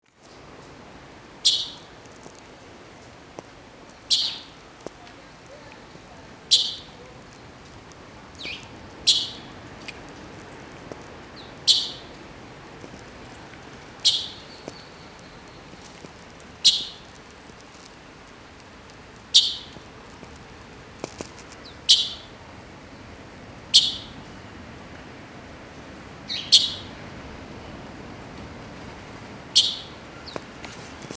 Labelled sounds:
Chalk-browed Mockingbird (Mimus saturninus)
- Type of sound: call
- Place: Pontal do Paraná, Paraná, Brazil
- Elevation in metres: 0
- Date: 2016-05-28 11:00